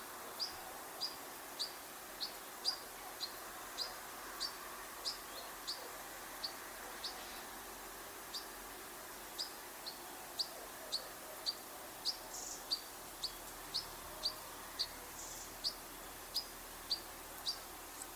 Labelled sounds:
European Pied Flycatcher (Ficedula hypoleuca)
- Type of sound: call